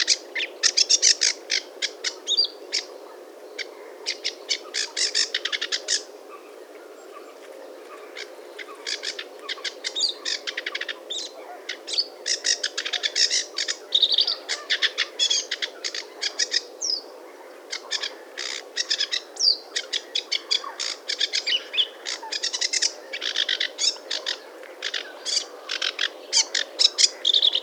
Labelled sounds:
Sedge Warbler (Acrocephalus schoenobaenus)